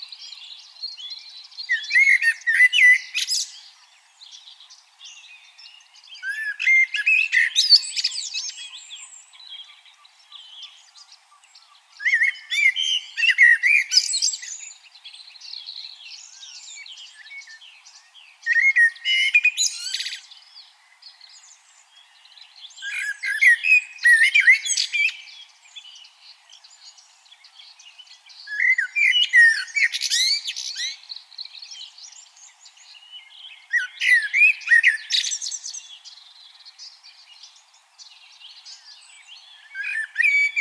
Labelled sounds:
Common Blackbird (Turdus merula)
- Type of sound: song